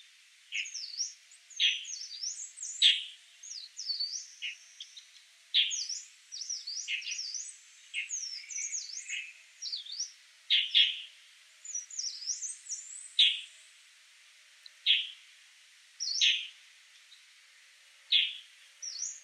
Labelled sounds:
Yellow-browed Warbler (Phylloscopus inornatus)